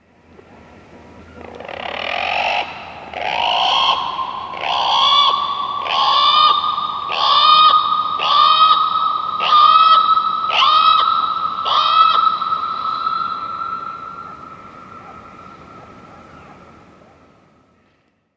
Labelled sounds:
Channel-billed Cuckoo (Scythrops novaehollandiae)
- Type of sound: song
- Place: Dharug National Park (near Gunderman), New South Wales, Australia
- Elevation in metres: 220
- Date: 2013-10-12 01:30
- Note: Recorded remotely at 01:30am